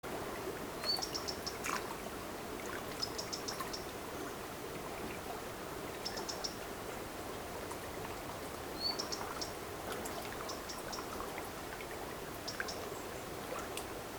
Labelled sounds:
Common Redstart (Phoenicurus phoenicurus)
- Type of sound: call
- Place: Alushta, Russian Federation
- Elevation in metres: 160
- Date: 2016-08-06 09:00